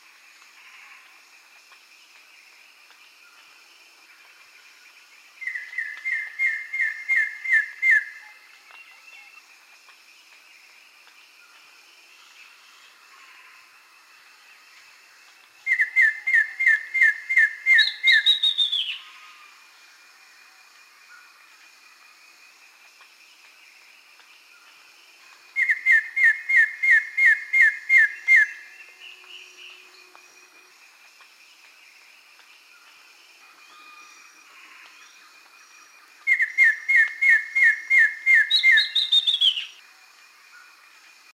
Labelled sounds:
Goeldi's Antbird (Percnostola goeldii)